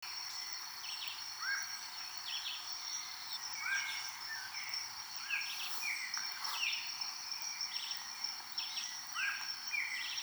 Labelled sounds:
White-necked Thrush (Turdus albicollis)
- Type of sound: call
- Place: Bertioga, São Paulo, Brazil
- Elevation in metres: 10
- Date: 2021-11-07 06:30